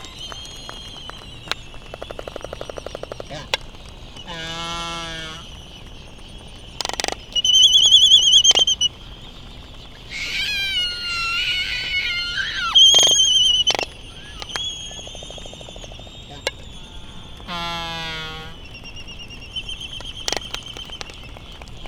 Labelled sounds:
Laysan Albatross (Phoebastria immutabilis)